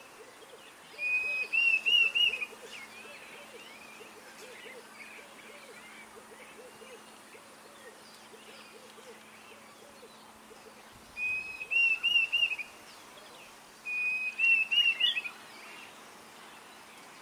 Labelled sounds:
Diederik Cuckoo (Chrysococcyx caprius)
- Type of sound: song
- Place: Ol Pajeta Conservancy, Laikipia, Kenya
- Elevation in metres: 1800
- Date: 2015-05-03 08:30